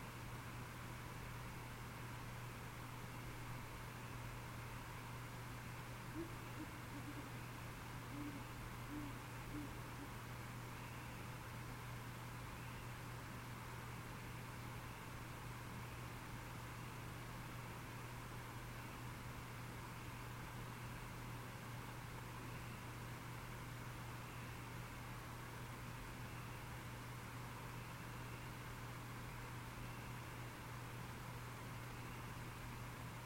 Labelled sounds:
Great Horned Owl (Bubo virginianus)
- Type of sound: call